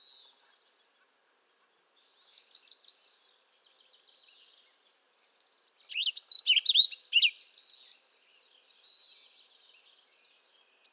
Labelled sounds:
Warbling Vireo (Vireo gilvus)
- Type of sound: song